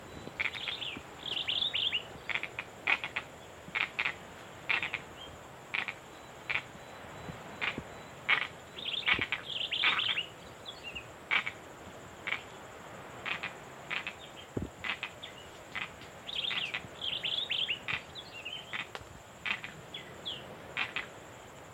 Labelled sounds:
Sombre Greenbul (Andropadus importunus)
- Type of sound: song
- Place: Lazy Lagoon, Ras Kutani, Tanzania
- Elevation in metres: 10
- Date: 2011-12-10 08:00